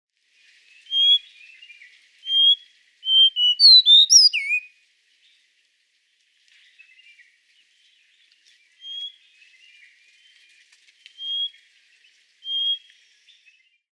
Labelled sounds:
White-bellied Blue Robin (Sholicola albiventris)
- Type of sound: call
- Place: Eravikulam NP, Idukki County, Kerala, India
- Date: 2017-04-15 9:30